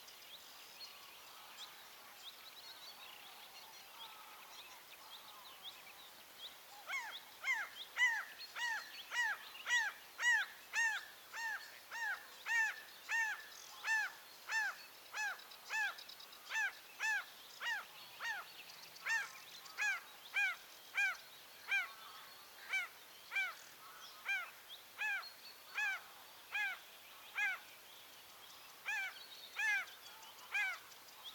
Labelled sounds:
Common Gull (Larus canus)
- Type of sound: alarm call